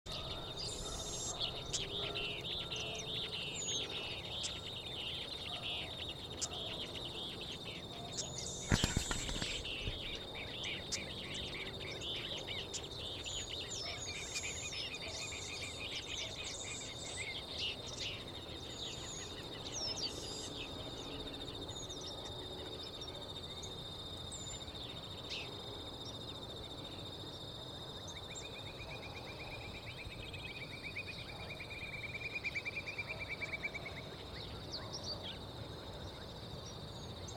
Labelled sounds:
Subtropical Doradito (Pseudocolopteryx acutipennis)
- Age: adult
- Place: Foz do Iguaçu, Foz do Iguaçu, Paraná, Brazil
- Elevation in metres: 200
- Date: 2020-08-04 08:30